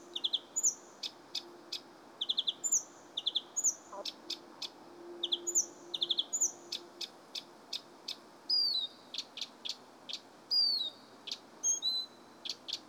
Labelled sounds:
Blyth's Reed Warbler (Acrocephalus dumetorum)
- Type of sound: song